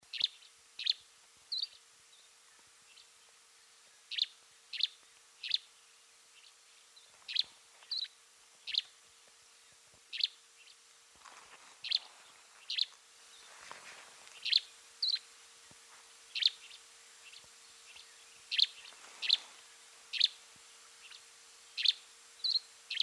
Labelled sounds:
American Grey Flycatcher (Empidonax wrightii)
- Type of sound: call, dawn song
- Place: Westgard Pass, White Mountains, Inyo, California, United States
- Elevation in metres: 2200
- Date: 1995-06-02
- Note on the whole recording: also some little growling calls (interaction??) in the middle; recording notes as being made at "dawn" but no exact time